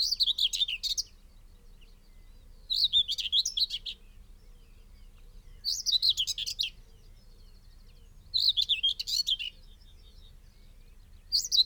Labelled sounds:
Common Whitethroat (Curruca communis)
- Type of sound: song